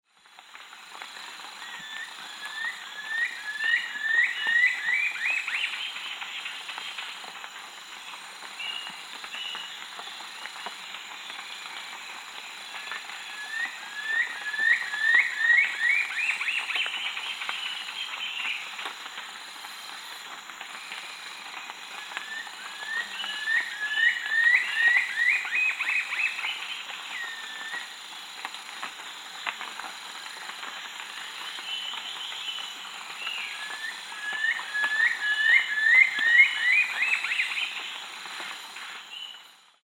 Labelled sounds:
Northern Barred Woodcreeper (Dendrocolaptes sanctithomae)
- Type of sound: agitated song
- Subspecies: colombianus
- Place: Esmeraldas: Awacachi Biological Corridor, Río Tululví area, Ecuador
- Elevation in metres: 320